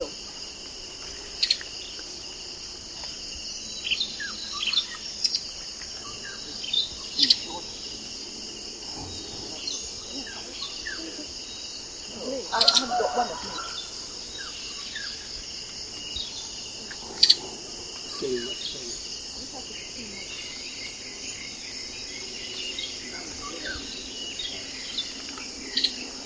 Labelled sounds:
Spectacled Spiderhunter (Arachnothera flavigaster)
- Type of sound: call
- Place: Rainforest Discovery Center, Forest Trail, Sepilok, Sandakan, Sabah, Malaysia
- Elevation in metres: 20
- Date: 2015-01-10 07:30